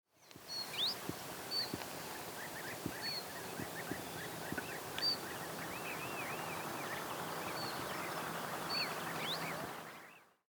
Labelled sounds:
Common Rosefinch (Carpodacus erythrinus)
- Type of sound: flight call
- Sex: male
- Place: Behshahr, Mazandaran Province, Iran
- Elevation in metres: -30
- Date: 2022-04-24 07:00
- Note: With Fereydoon Gharaei. High-pass filtered. sd702 + me 66